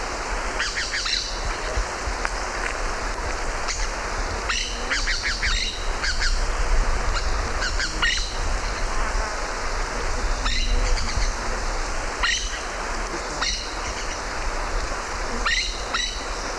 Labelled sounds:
Grey-cheeked Parakeet (Brotogeris pyrrhoptera)
- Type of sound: call
- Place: Reserva Ecologica Manglares-Churute, Guayas, Ecuador
- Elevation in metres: 20
- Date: 1996-11-22
- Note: Edited version of previous cut (#9773)